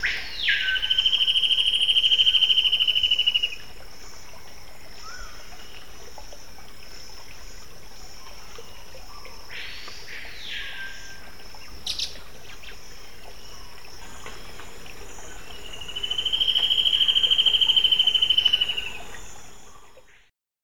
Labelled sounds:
Spot-winged Antbird (Myrmelastes leucostigma)
- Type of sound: call, song
- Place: BDFFP, Amazonas state, Brazil
- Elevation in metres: 110